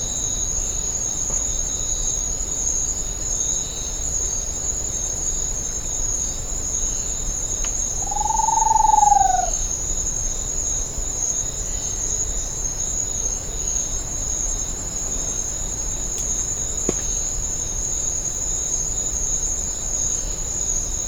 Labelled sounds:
Choco Screech Owl (Megascops centralis)
- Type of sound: song